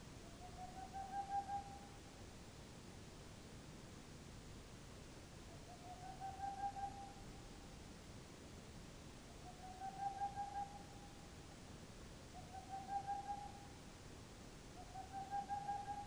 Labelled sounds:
Boreal Owl (Aegolius funereus)
- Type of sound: song